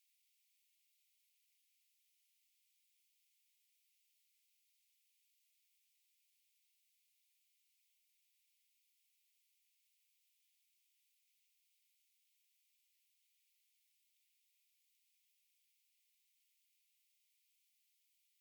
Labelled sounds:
European Robin (Erithacus rubecula)
- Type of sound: song